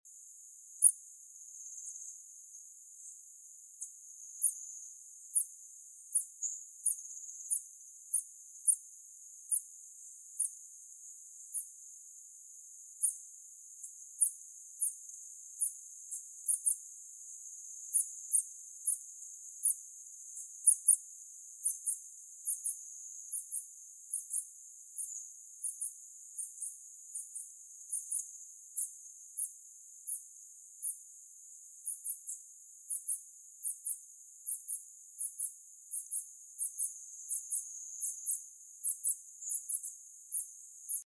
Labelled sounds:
Black-faced Dacnis (Dacnis lineata)
- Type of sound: call
- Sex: male
- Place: Predio San Miguel - Elías, Huila, Colombia
- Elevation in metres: 1300
- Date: 2022-01-08 08:30